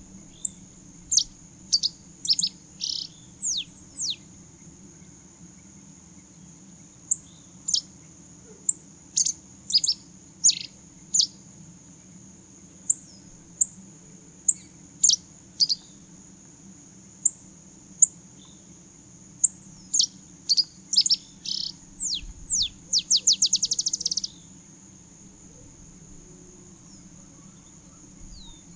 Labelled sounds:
Botteri's Sparrow (Peucaea botterii)
- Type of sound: song